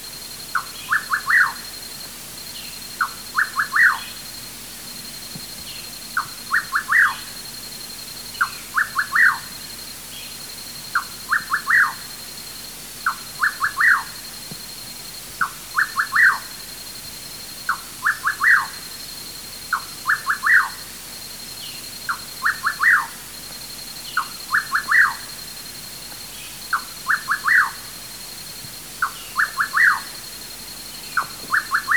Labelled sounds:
Rufous Nightjar (Antrostomus rufus)
- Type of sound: song